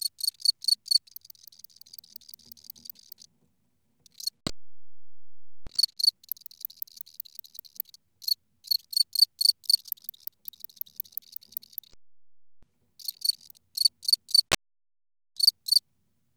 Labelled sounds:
Field Cricket (Gryllus campestris)
- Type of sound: courtship song